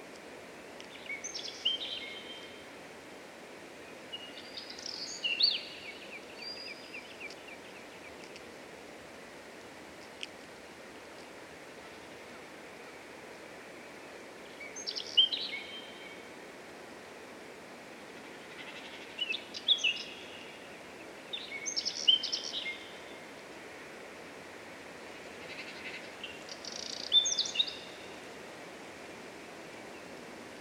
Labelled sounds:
Whinchat (Saxicola rubetra)
- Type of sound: song